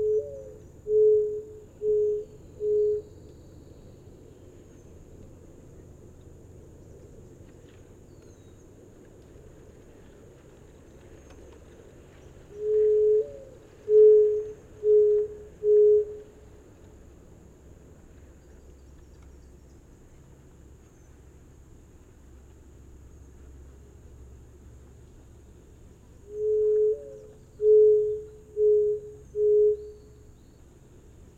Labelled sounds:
Zenaida Dove (Zenaida aurita)
- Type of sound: song